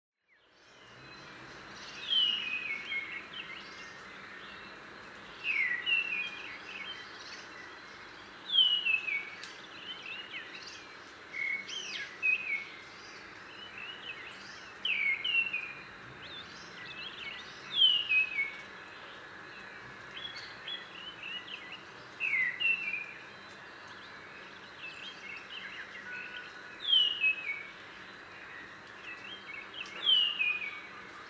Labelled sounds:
Spotted Ground Thrush (Geokichla guttata)
- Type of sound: song
- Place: Dlinza Forest Nature Reserve, Kwazulu-Natal, South Africa
- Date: 2014-11-01 06:00